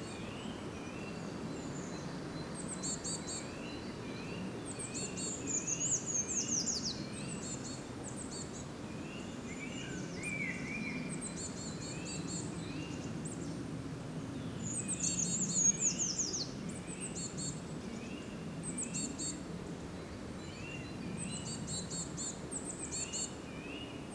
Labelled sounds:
Eurasian Treecreeper (Certhia familiaris)
- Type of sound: song